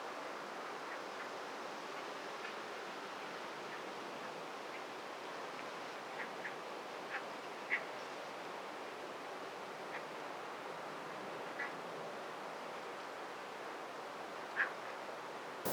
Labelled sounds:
Barnacle Goose (Branta leucopsis)
- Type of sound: flight call, nocturnal flight call
- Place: Arnhem, Arnhem, Gelderland, Netherlands
- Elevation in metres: 10
- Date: 2019-10-21 23:37
- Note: faint calls